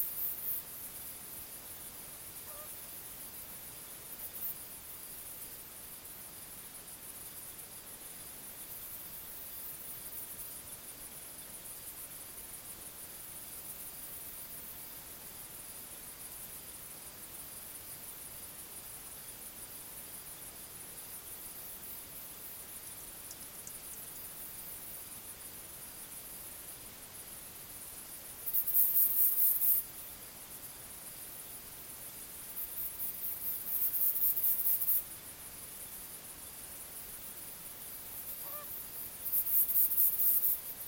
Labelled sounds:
Greater Flamingo (Phoenicopterus roseus)
- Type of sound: nocturnal flight call
- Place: EIN Alta Garrotxa - Coll de Malrem, Spain
- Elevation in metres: 1100
- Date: 2020-08-26 00:29